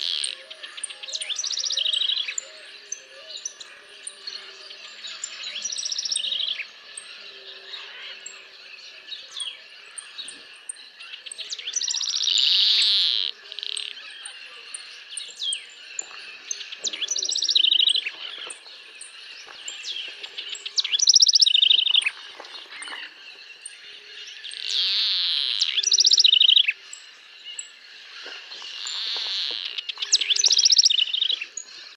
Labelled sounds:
White-tipped Plantcutter (Phytotoma rutila)
- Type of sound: song